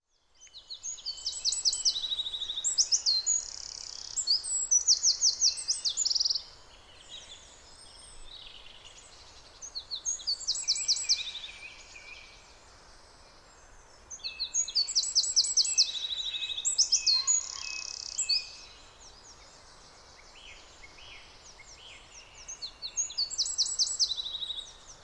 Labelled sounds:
Eurasian Wren (Troglodytes troglodytes)
- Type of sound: song
- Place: Northaw, Herts, United Kingdom
- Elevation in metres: 120
- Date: 2024-03-18 06:39